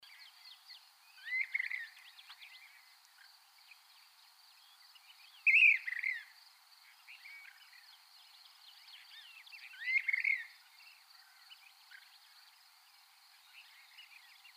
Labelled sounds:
Brown-crested Flycatcher (Myiarchus tyrannulus)
- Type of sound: dawn song
- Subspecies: magister
- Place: Portal, Arizona, United States
- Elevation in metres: 1400
- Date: 2010-06-22 04:38
- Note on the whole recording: dawn song in mesquites, another in background; 2nd recording of this individual on this morning